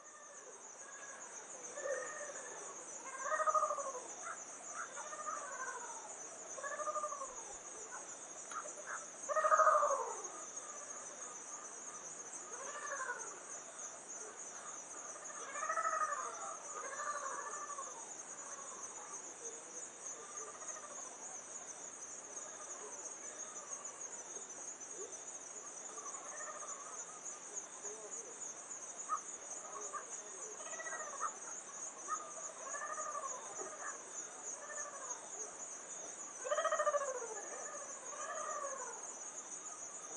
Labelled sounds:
Mourning Collared Dove (Streptopelia decipiens)
- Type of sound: call
- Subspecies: shelleyi
- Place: Simal, Fatick, Senegal
- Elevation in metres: 10
- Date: 2017-01-01 18:45
- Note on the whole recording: Several birds calling at night roost, shortly before dusk